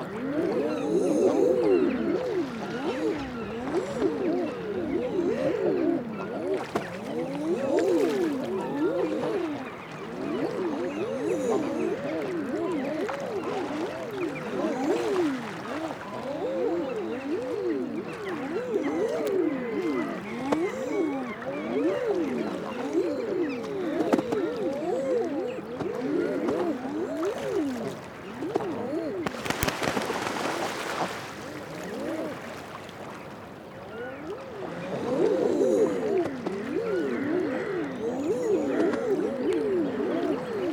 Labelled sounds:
Common Eider (Somateria mollissima)
- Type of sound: call